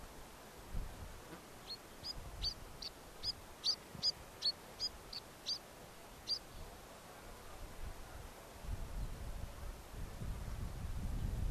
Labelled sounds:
White-winged Snowfinch (Montifringilla nivalis)
- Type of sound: alarm call
- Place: Celle Macra, Italy
- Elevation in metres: 2200
- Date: 2011-07-03 13:30